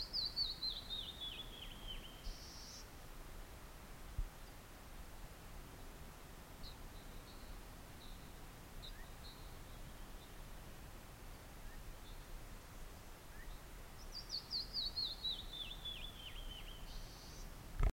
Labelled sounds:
Canyon Wren (Catherpes mexicanus)
- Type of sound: song